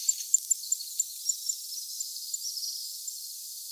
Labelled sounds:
Purple Grenadier (Granatina ianthinogaster)
- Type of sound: call, flight call
- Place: Hells Gate National Park (near Sulmac Village), Naivasha, Nakuru County, Kenya
- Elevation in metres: 1900
- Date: 2022-04-13 09:30
- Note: very high-pitched calls of a bird taking off and calling in flight